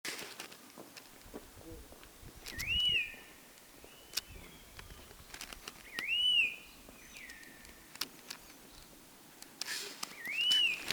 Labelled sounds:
Black-faced Laughingthrush (Trochalopteron affine)
- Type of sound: call
- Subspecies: bethelae
- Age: adult, uncertain
- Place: Mayodia Pass, Arunachal Pradesh, India
- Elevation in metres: 1800
- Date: 2020-11-24 14:23